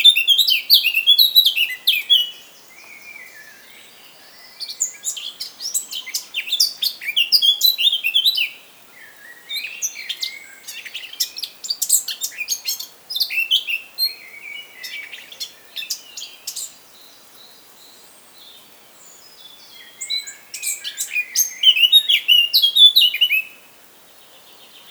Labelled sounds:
Eurasian Blackcap (Sylvia atricapilla)
- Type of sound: song